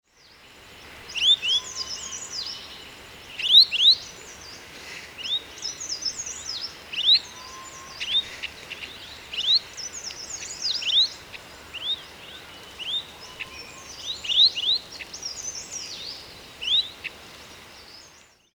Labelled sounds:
Long-tailed Minivet (Pericrocotus ethologus)
- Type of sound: call
- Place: Cloud's End, Uttarakhand, India
- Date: 2019-04-18 5:54